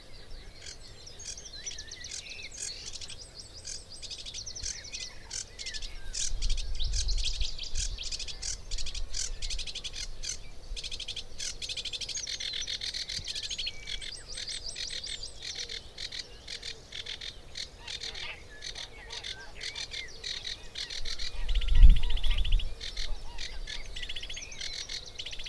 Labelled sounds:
Sedge Warbler (Acrocephalus schoenobaenus)
- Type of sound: song